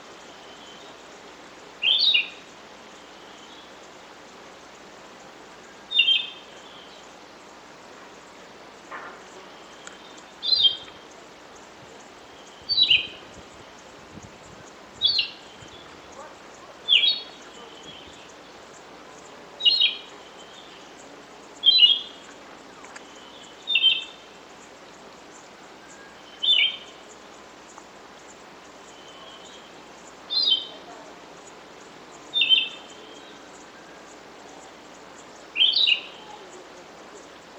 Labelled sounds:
Andean Solitaire (Myadestes ralloides)
- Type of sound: song
- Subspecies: venezuelensis
- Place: Cabañas San Isidro, Cosanga, Napo, Ecuador
- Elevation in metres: 2000
- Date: 2011-03-01